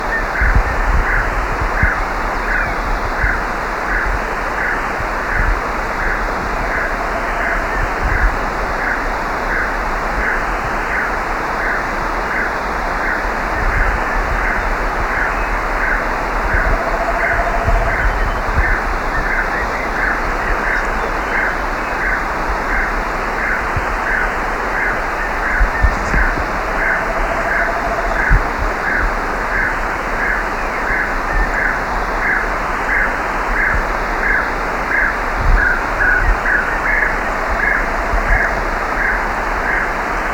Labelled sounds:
Tawny-breasted Tinamou (Nothocercus julius)
- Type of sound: Song
- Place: Yanacocha Reserve, Pichincha, Ecuador
- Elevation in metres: 3500
- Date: 1996-11-10